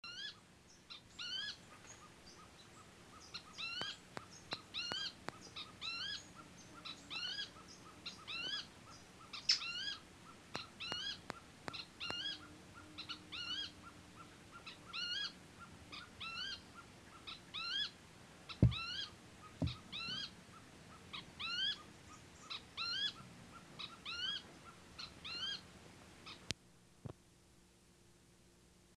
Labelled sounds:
Rufous Spinetail (Synallaxis unirufa)
- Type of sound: song
- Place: Fusagasuga, Vereda San Miguel, cerca al nacimiento del rio Chocho, Colombia
- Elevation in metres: 2510
- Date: 2006-12-12 07:00